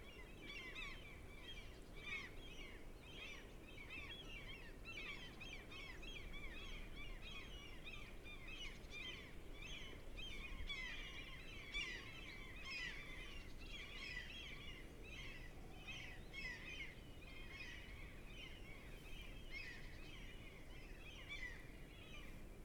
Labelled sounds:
Common Gull (Larus canus)
- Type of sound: flight call